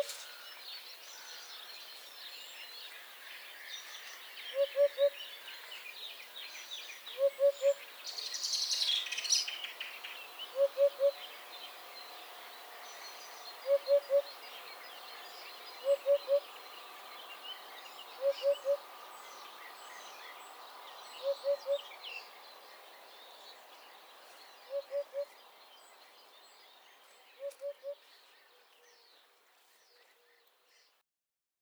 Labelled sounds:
Eurasian Hoopoe (Upupa epops)